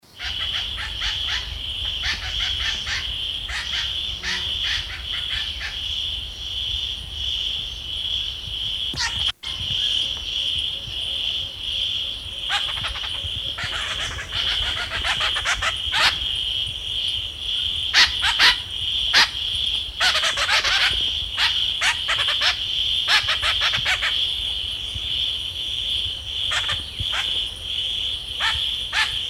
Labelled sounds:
Makira Honeyeater (Meliarchus sclateri)
- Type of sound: call
- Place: Baranaigasi Ridge, Makira, Solomon Islands
- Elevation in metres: 900
- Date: 2006-11-29 18:30
- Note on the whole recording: Not seen. Tape ref. A 658-678